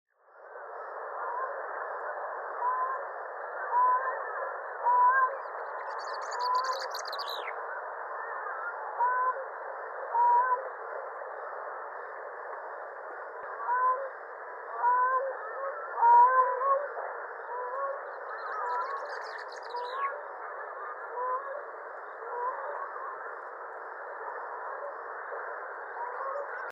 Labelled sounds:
Grey Crowned Crane (Balearica regulorum)